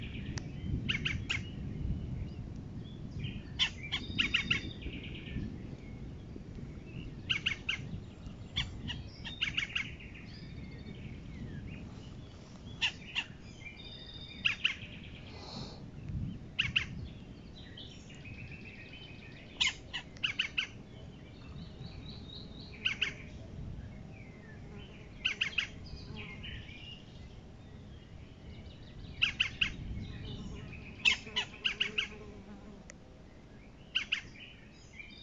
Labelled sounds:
European Green Woodpecker (Picus viridis)
- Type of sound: begging call, call
- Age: adult, juvenile
- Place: Vicenza, Provincia di Vicenza, Veneto, Italy
- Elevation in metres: 100
- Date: 2022-05-26 15:30